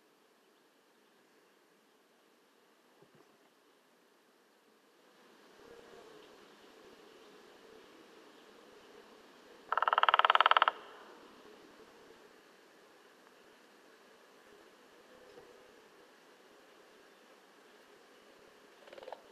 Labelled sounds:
Nuttall's Woodpecker (Dryobates nuttallii)